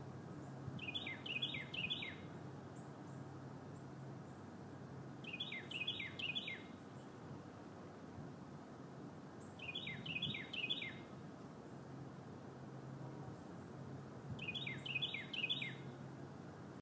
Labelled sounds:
Carolina Wren (Thryothorus ludovicianus)